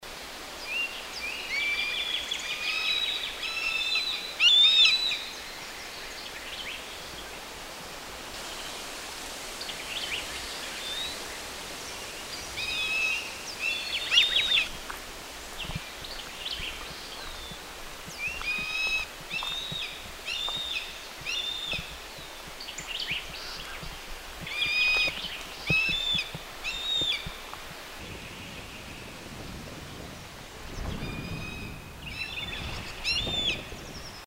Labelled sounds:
Red-tailed Hawk (Buteo jamaicensis)
- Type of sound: call
- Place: Lost Maples State Park, Bandera County, Texas, United States
- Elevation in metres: 550
- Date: 2013-06-28 11:30
- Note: Two birds perched on a branch overlooking the canyon